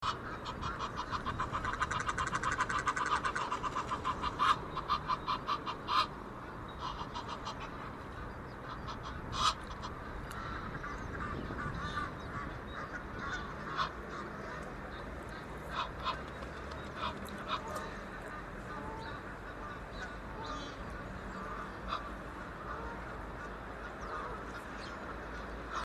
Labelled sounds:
Egyptian Goose (Alopochen aegyptiaca)
- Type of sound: call
- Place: Neckarwiese, Heidelberg, Baden-Württemberg, Germany
- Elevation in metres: 110
- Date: 2019-02-21 15:32